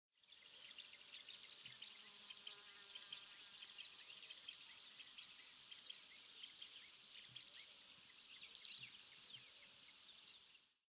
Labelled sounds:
Tufted Tit-Spinetail (Leptasthenura platensis)
- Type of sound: song
- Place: North of Cafayate, Salta, Argentina
- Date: 2013-10-14 07:00